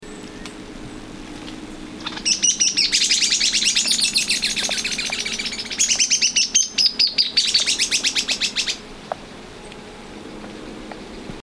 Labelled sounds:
Light-crowned Spinetail (Cranioleuca albiceps)
- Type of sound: call, duet
- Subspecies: discolor
- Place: Corani Aqueduct Road, Cochabamba, Bolivia
- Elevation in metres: 2600
- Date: 2019-02-12 10:30